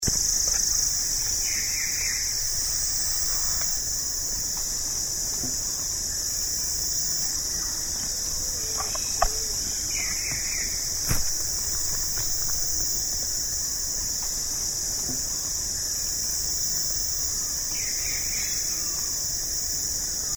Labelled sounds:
Northern Golden Bulbul (Hypsipetes longirostris)
- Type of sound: call
- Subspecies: harterti
- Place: north of Kawalu, Peleng (site 1), Indonesia
- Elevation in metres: 50
- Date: 2011-06-27 09:40